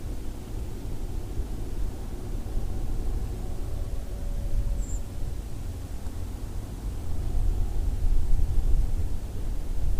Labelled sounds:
Redwing (Turdus iliacus)
- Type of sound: nocturnal flight call
- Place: Strandcamping Groede, camping in Zeeland direct aan zee (near Groede), Sluis, Zeeland, Netherlands
- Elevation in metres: 0
- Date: 2020-10-19 23:51